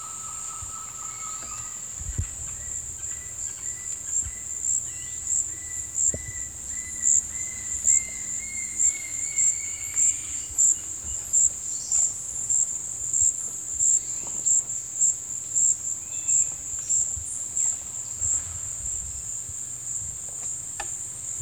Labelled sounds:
White-chinned Jacamar (Galbula tombacea)